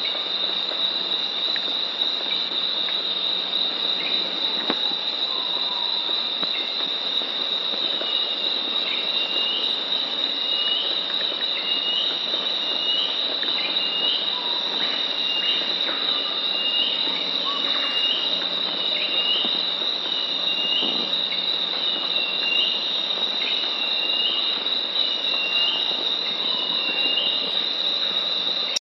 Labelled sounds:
Cinereous Mourner (Laniocera hypopyrra)
- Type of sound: song